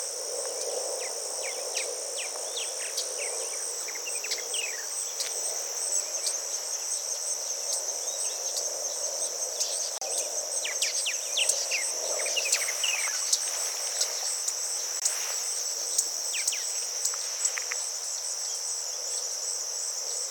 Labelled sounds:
Purple Martin (Progne subis)
- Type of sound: song
- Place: Great SWamp NWR, Morris County, New Jersey, United States
- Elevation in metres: 70
- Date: 2020-07-31 08:00
- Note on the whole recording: Native wildflowers and grasses